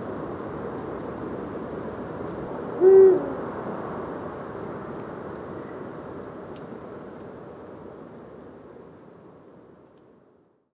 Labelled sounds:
Eurasian Eagle-Owl (Bubo bubo)
- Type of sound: song